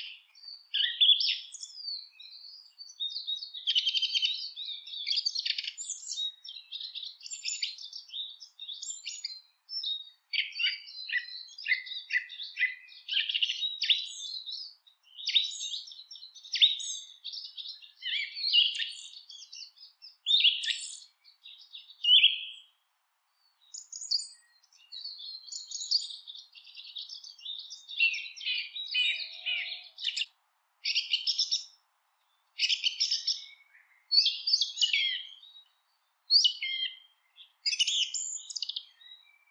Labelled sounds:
Song Thrush (Turdus philomelos)
- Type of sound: song